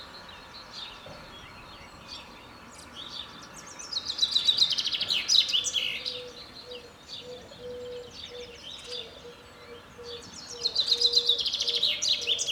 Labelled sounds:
Common Chaffinch (Fringilla coelebs)
- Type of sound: song